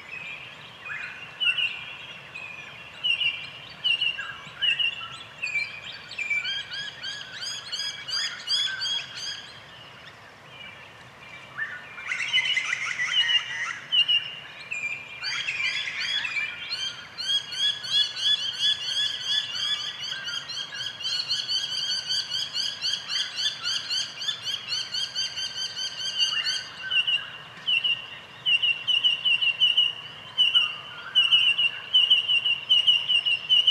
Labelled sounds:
Noisy Miner (Manorina melanocephala)
- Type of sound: dawn song